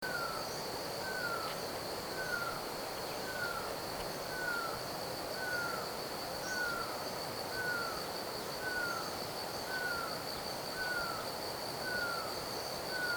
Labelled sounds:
Great Barbet (Psilopogon virens)
- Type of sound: song
- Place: Putao, Kachin, Myanmar
- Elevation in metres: 950
- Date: 2014-12-07 08:00